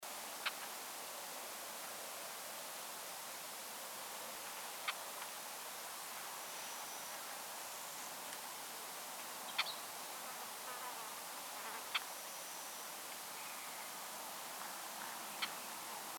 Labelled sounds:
Three-streaked Tchagra (Tchagra jamesi)
- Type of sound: call
- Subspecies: mandanus
- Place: Sagala Lodge, Tsavo West, Kenya
- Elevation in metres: 600
- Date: 2018-12-07 17:02